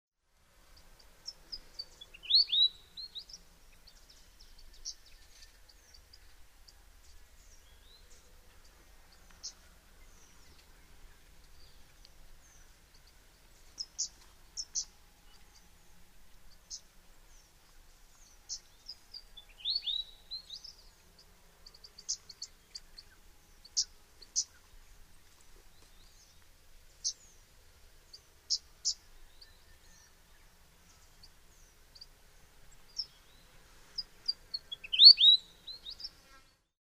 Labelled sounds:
Weebill (Smicrornis brevirostris)
- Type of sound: call
- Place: Patchewollock Bushland Reserve, Victoria, Australia
- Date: 2023-10-18 08:00